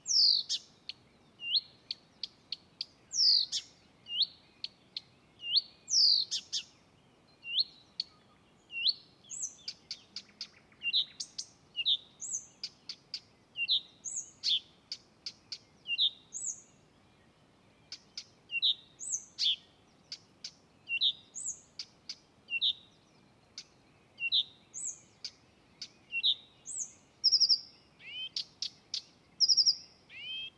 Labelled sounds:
Blyth's Reed Warbler (Acrocephalus dumetorum)
- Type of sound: song